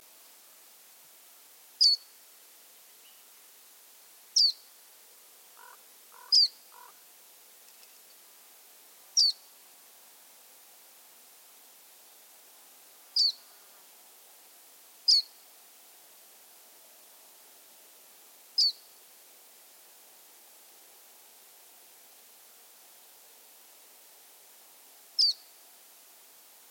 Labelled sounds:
Verdin (Auriparus flaviceps)
- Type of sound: call
- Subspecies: acaciarum
- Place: Bill Williams River NWR, Arizona, United States
- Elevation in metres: 150
- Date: 2013-02-01 10:45